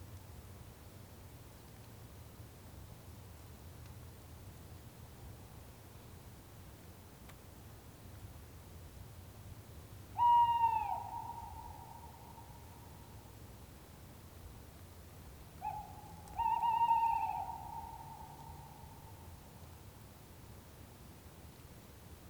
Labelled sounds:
Tawny Owl (Strix aluco)